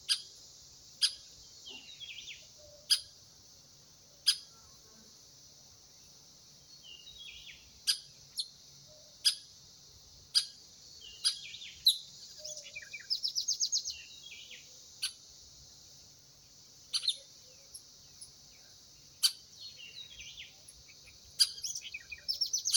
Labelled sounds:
Streaked Flycatcher (Myiodynastes maculatus)
- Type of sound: song